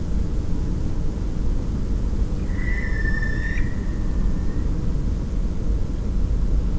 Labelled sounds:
Western Barn Owl (Tyto alba)
- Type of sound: nocturnal flight call
- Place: Moeskroen, Henegouwen, Waals Gewest, Belgium
- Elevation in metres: 40
- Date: 2020-05-06 00:00
- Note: A very low flying bird ! Any ideas ?